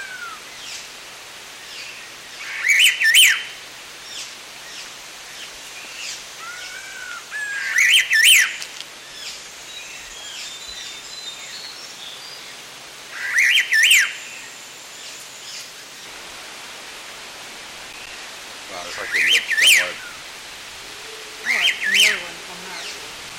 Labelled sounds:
Malayan Laughingthrush (Trochalopteron peninsulae)